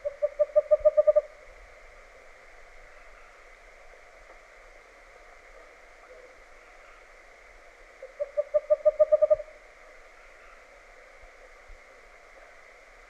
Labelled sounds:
Western Screech Owl (Megascops kennicottii)